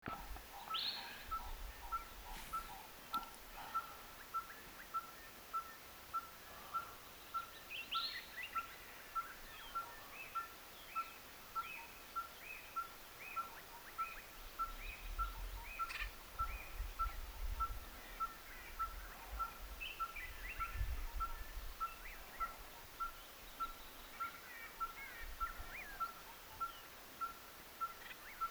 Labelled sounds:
Yellow-fronted Tinkerbird (Pogoniulus chrysoconus)
- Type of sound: call
- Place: Bush near vlei, Lajuma Research Centre, Limpopo, South Africa
- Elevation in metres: 1300
- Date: 2019-08-16 08:30